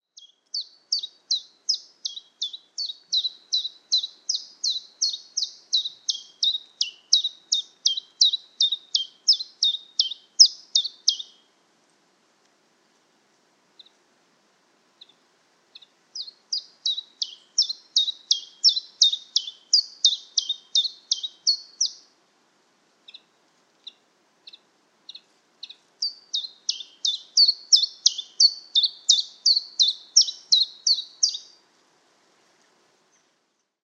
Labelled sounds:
Common Chiffchaff (Phylloscopus collybita)
- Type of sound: song
- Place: Kåddis, Umeå, Västerbottens län, Sweden
- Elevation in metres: 60
- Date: 2023-07-20 06:00